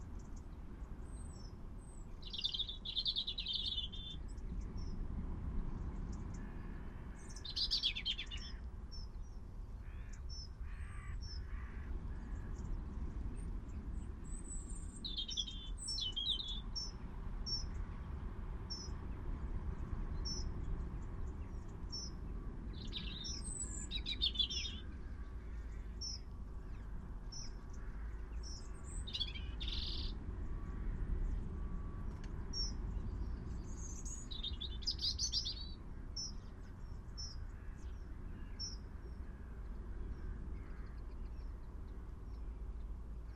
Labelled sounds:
European Robin (Erithacus rubecula)
- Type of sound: song
- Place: Ballymoney, Wexford, County Wexford, Ireland
- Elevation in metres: 40
- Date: 2022-11-29 08:30